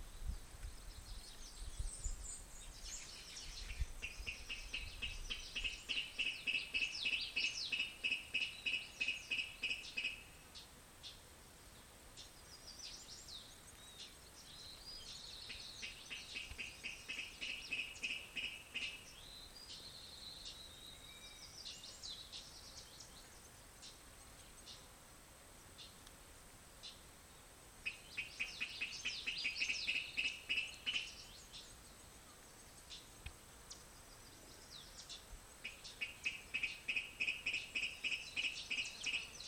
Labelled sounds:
Virginia Rail (Rallus limicola)
- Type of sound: call